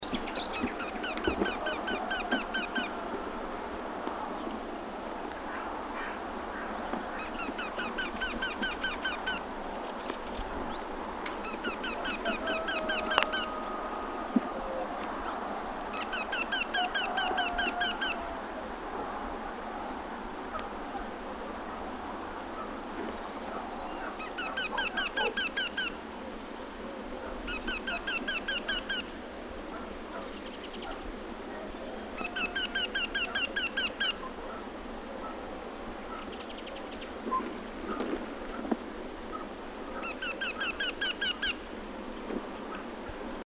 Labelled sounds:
Eurasian Wryneck (Jynx torquilla)
- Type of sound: call
- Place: Ervedal, Avis, Portalegre, Portugal
- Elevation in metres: 200
- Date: 2020-09-04 08:00